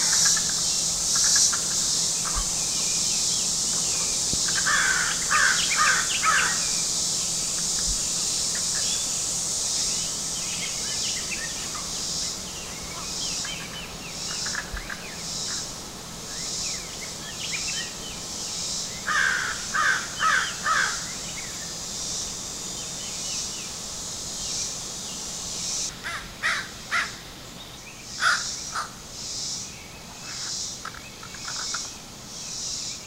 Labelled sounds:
American Crow (Corvus brachyrhynchos)
- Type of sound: call